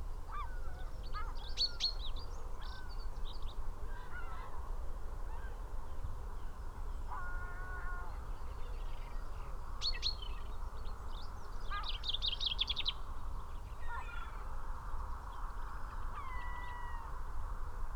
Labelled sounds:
Common Chaffinch (Fringilla coelebs)